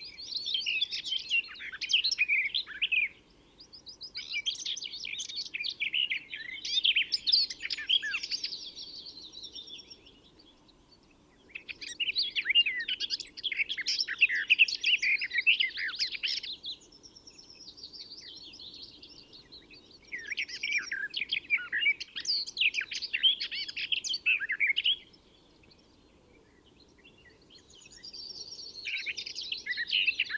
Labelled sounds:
Garden Warbler (Sylvia borin)
- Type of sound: song